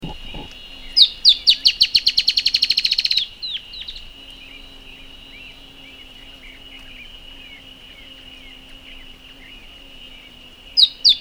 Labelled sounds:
Dusky-tailed Antbird (Drymophila malura)
- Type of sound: song
- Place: Parque Natural do Caraça, MG, Brazil
- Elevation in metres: 880
- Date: 2010-10-05 10:00
- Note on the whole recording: A couple singing in a dense shrub vegetation at the beginning of the trail to the Pico da Carapuça. Male in foreground